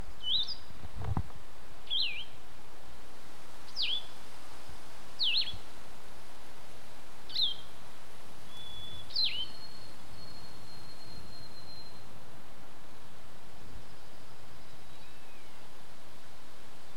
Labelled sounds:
Blue-headed Vireo (Vireo solitarius)
- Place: Buckskin Road Eastern Marsh, Canada
- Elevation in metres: 20
- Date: 2020-06-21 08:19